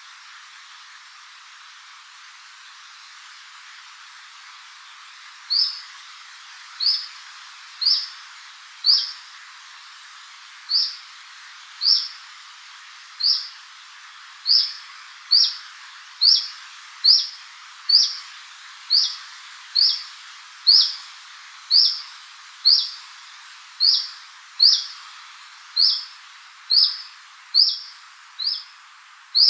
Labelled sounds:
Common Chiffchaff (Phylloscopus collybita)
- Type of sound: call